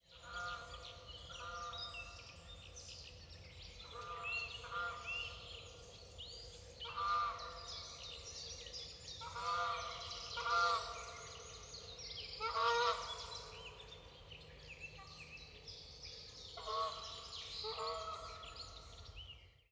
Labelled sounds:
Canada Goose (Branta canadensis)
- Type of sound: flight call
- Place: Arrondissement de Torcy (near Gretz-Armainvilliers), Seine-et-Marne, Île-de-France, France
- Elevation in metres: 130
- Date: 2021-04-04 08:00